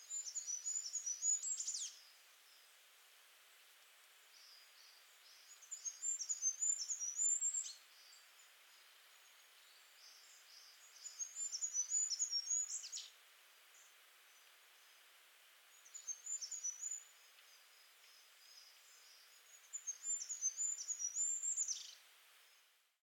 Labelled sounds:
Goldcrest (Regulus regulus)
- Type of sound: song